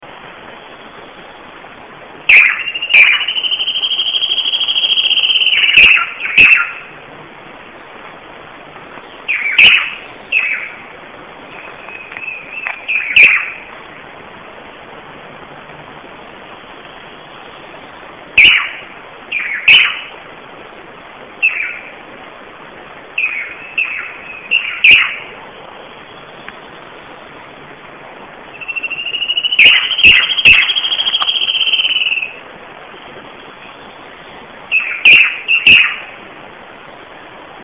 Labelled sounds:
Blue Manakin (Chiroxiphia caudata)
- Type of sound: song
- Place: Bugerkopf, Parque Nacional da Serra do Itajaí, Blumenau, Santa Catarina, Brazil
- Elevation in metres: 400
- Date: 2006-06-24